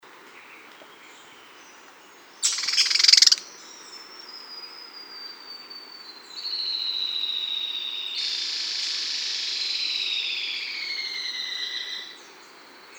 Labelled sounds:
Rufous-breasted Leaftosser (Sclerurus scansor)
- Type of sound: call, song
- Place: Itatiaia National Park. Agulhas Negras road, Brazil
- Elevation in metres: 1800
- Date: 2001-03-17 05:52
- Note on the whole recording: montane forest - natural vocalizations by two birds - call at beginning as one bird crossed road to join the other, followed by song by both birds - thereafter both birds sing and call at intervals